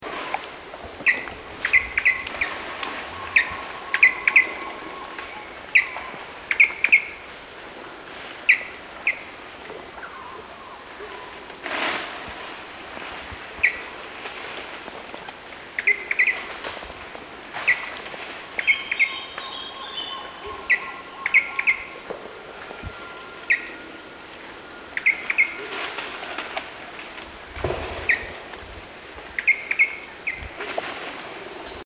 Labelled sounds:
Black-chested Tyrant (Taeniotriccus andrei)
- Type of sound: song
- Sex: male
- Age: adult
- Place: Reserva Biologica do Gurupi, Brazil
- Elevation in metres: 190
- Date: 2019-12-04 07:30